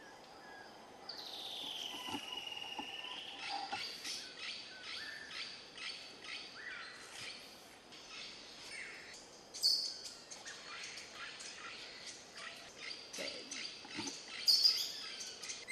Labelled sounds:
Spix's Woodcreeper (Xiphorhynchus spixii)
- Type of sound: call, song
- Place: Trilha Mata da Lagoa - Carajás, Parauapebas-PA, Pará, Brazil
- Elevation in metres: 700
- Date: 2023-09-11 6:57